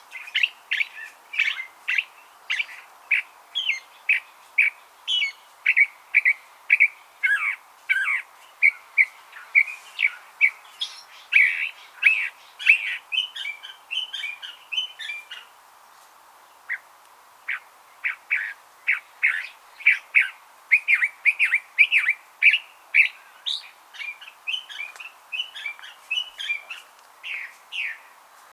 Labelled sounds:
California Thrasher (Toxostoma redivivum)
- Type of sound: song